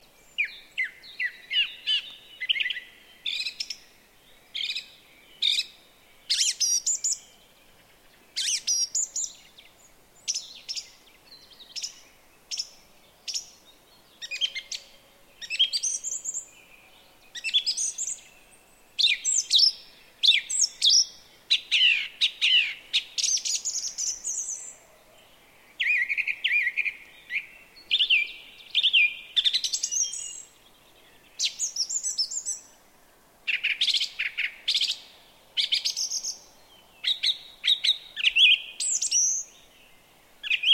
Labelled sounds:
Song Thrush (Turdus philomelos)
- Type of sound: song
- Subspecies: philomelos
- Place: Gmina Narewka (near Eliaszuki), hajnowski, podlaskie, Poland
- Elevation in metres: 160
- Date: 2019-05-04 20:00